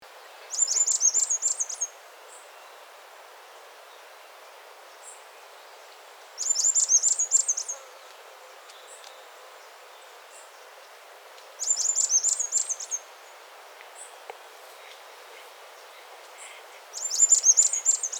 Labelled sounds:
Slaty Flowerpiercer (Diglossa plumbea)
- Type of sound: call, song
- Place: Sendero Los Quetzales, Chiriqui Province, Panama
- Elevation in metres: 2300
- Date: 2009-03-23 10:30